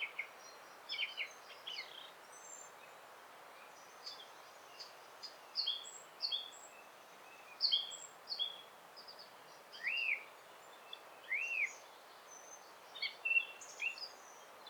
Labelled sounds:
Song Thrush (Turdus philomelos)
- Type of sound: song